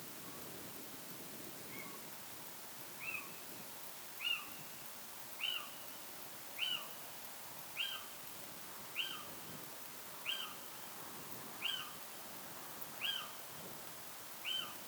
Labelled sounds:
Little Owl (Athene noctua)
- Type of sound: call, song
- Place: Villepreux, Yvelines, Île-de-France, France
- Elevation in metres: 80
- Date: 2020-03-26 05:00